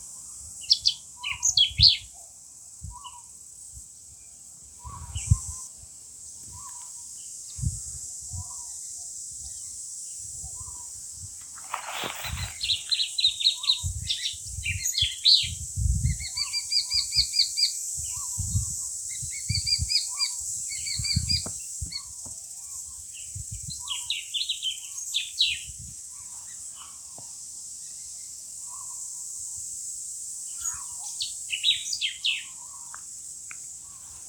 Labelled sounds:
Lemon-bellied Flyrobin (Microeca flavigaster)
- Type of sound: song
- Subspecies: flavigaster
- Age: adult
- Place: Muirhead, City of Darwin, Northern Territory, Australia
- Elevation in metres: 20
- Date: 2022-01-22 08:03